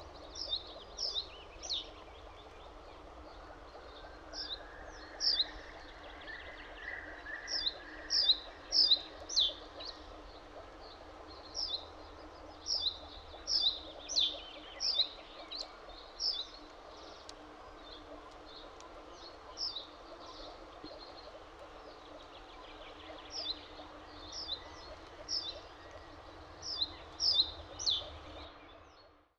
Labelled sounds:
Common Reed Bunting (Emberiza schoeniclus)
- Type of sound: song